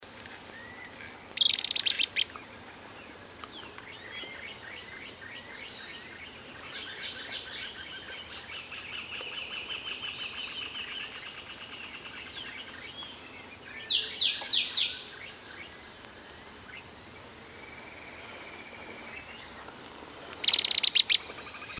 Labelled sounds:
Minas Gerais Tyrannulet (Phylloscartes roquettei)
- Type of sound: song
- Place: Pirapora, MG. Córrego dos Ovos, Brazil
- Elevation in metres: 500
- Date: 1999-12-18 06:41
- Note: gallery forest